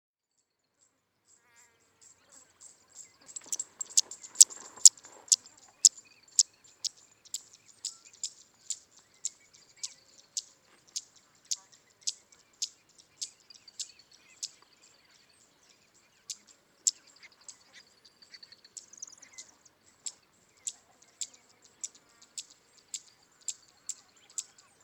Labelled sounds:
Madagascar Cisticola (Cisticola cherina)
- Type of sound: song
- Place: La Mangrove, Toliara, Madagascar
- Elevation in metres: 0
- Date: 2015-11-08 07:31